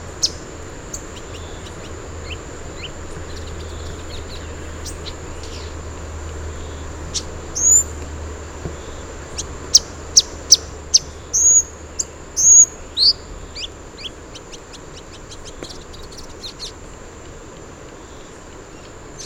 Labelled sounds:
Scaly-breasted Hummingbird (Phaeochroa cuvierii)
- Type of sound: song